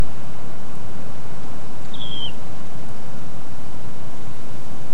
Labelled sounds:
Dunlin (Calidris alpina)
- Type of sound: nocturnal flight call
- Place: Derrynafinnia, County Cork, Ireland
- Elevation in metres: 0
- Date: 2021-07-06 00:00